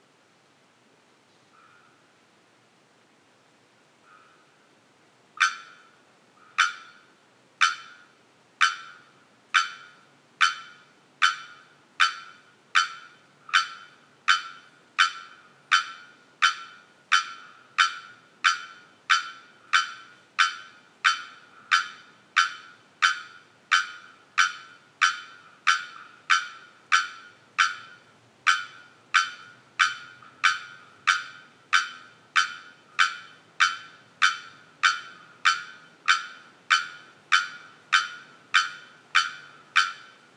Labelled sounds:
Bearded Bellbird (Procnias averano)
- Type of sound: song